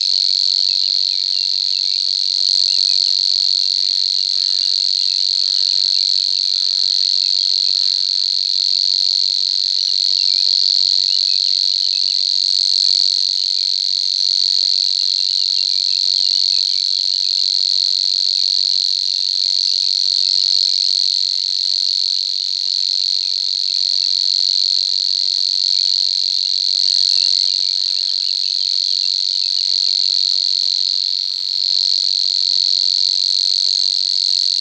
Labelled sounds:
Savi's Warbler (Locustella luscinioides)